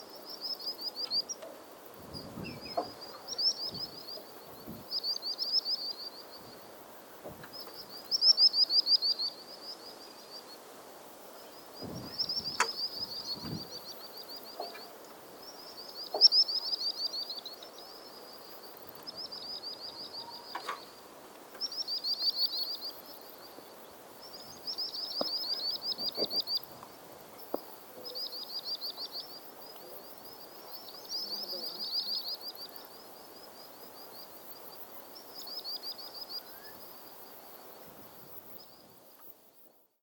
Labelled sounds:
Common Sandpiper (Actitis hypoleucos)
- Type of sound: call
- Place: Arrondissement des Sables-d'Olonne (near La Faute-sur-Mer), Vendée, Pays de la Loire, France
- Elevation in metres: 0
- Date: 2021-08-16 21:30